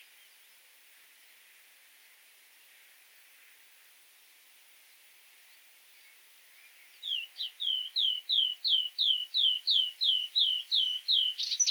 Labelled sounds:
Melodious Warbler (Hippolais polyglotta)
- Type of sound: song